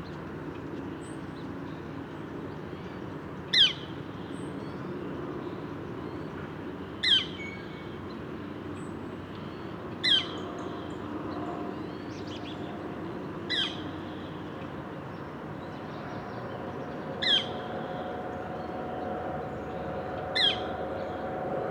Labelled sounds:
Northern Flicker (Colaptes auratus)
- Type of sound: call